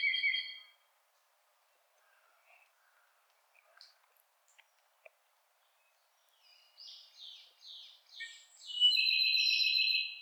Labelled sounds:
Ryukyu Robin (Larvivora komadori)
- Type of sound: song